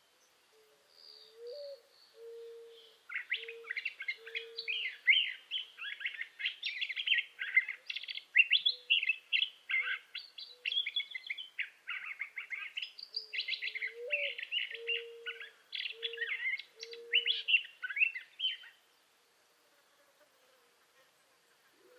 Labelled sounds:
Curve-billed Thrasher (Toxostoma curvirostre)
- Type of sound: song